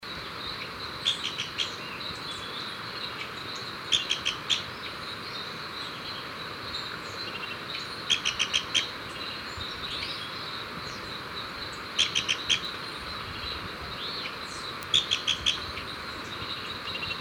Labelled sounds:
Scale-crested Pygmy Tyrant (Lophotriccus pileatus)
- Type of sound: call
- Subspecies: squamaecrista
- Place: Loja: Celica mts: E Alamor: Tierra Colorada, Ecuador
- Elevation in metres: 1650
- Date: 1991-02-11 09:30